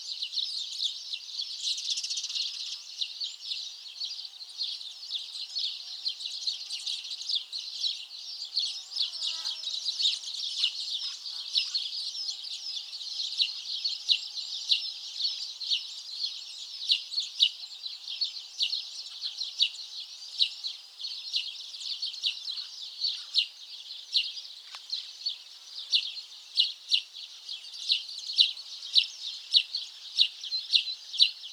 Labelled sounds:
Spanish Sparrow (Passer hispaniolensis)